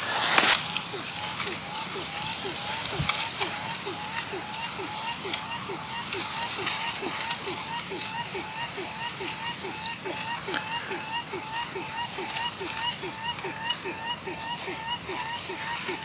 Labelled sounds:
Red-chested Flufftail (Sarothrura rufa)
- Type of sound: call